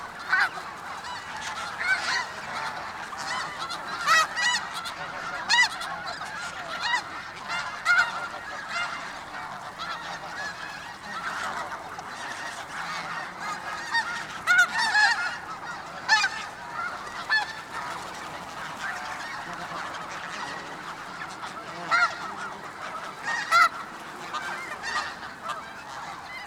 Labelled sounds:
Snow Goose (Anser caerulescens)
- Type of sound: call